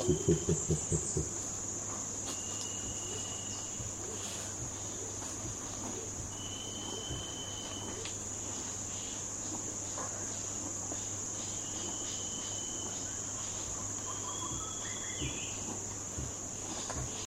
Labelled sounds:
Southern Cassowary (Casuarius casuarius)
- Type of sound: alarm call